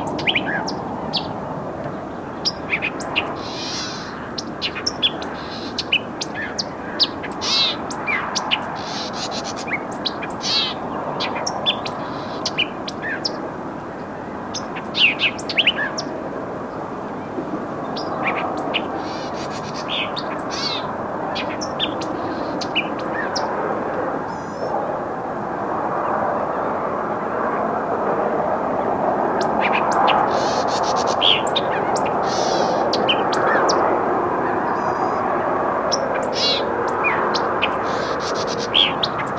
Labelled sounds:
White-eyed Vireo (Vireo griseus)
- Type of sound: song